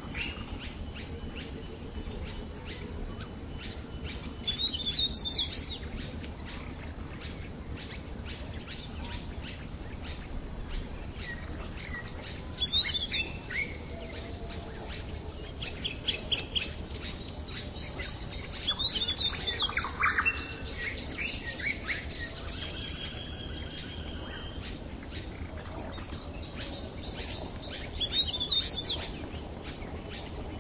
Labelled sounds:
Little Yellow Flycatcher (Erythrocercus holochlorus)
- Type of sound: song